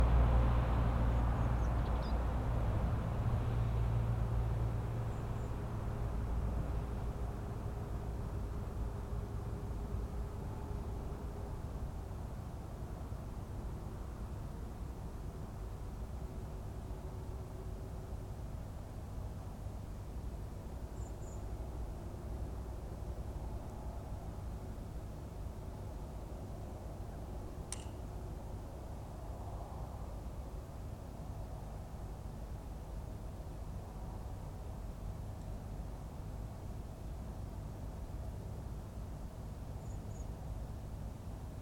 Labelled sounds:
Common Blackbird (Turdus merula)
- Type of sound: flight call, nocturnal flight call
- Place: Précy-sous-Thil, Côte-d'Or, Bourgogne-Franche-Comté, France
- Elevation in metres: 320
- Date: 2021-11-11 23:55